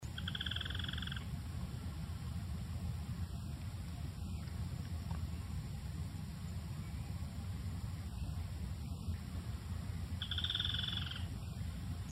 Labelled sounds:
Yellow-chinned Spinetail (Certhiaxis cinnamomeus)
- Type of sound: song
- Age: adult
- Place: Ilha do Lisboa, Mundaú Lagoon, Maceió, Alagoas, Brazil
- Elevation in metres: 0
- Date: 2021-05-05 08:00